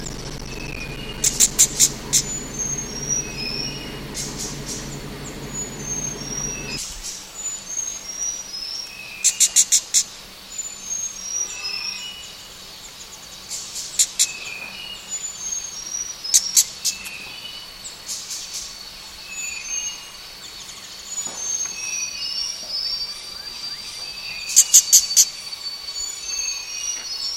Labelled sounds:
Rufous-browed Flycatcher (Anthipes solitaris)
- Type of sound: call, song
- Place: Fraser's Hill, Pahang, Malaysia
- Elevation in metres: 1200
- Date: 2014-07-26 13:00